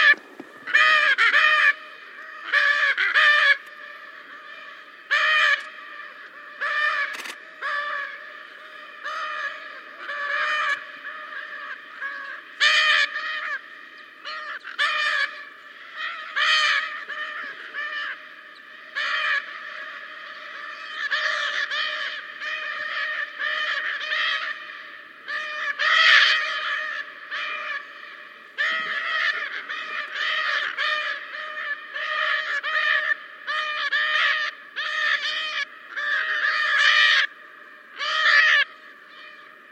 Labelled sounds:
Lear's Macaw (Anodorhynchus leari)
- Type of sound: call